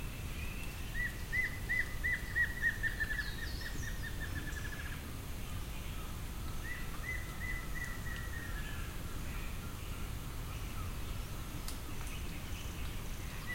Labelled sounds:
Plain Antvireo (Dysithamnus mentalis)
- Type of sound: song
- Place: Parque do Zizo, Sao Paulo State, Brazil
- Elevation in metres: 700
- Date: 2005-11-29 7:20
- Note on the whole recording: montane rainforest